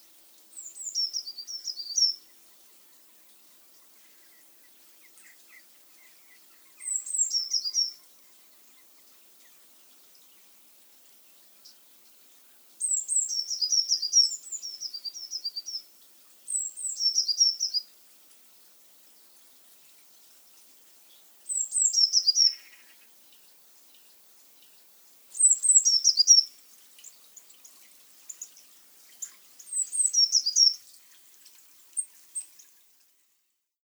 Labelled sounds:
Eurasian Blue Tit (Cyanistes caeruleus)
- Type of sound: song